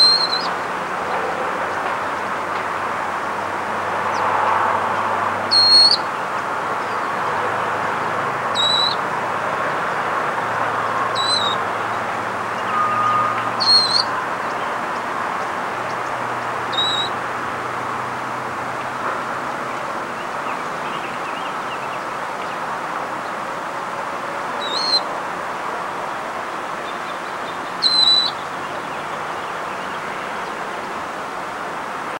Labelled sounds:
Ecuadorian Rail (Rallus aequatorialis)
- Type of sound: call